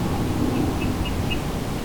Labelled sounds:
Water Rail (Rallus aquaticus)
- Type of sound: flight call
- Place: Amersfoort, Amersfoort, Utrecht, Netherlands
- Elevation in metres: 30
- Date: 2019-06-10 04:15